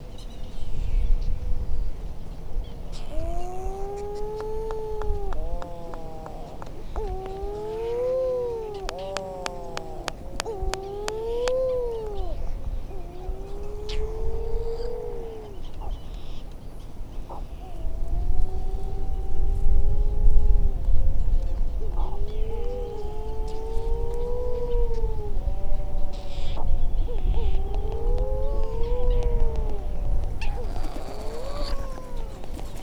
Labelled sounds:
Wedge-tailed Shearwater (Ardenna pacifica)
- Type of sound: call, song
- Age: adult
- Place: Sand Island Midway Atoll, United States
- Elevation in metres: 10
- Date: 2022-04-21 22:00